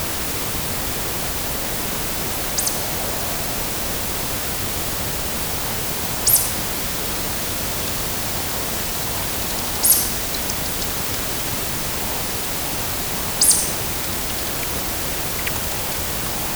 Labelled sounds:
Eurasian Woodcock (Scolopax rusticola)
- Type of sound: song
- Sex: male
- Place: Ållonbäc, Nyköping Municipality, Södermanland County, Sweden
- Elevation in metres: 30
- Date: 2023-07-13 23:28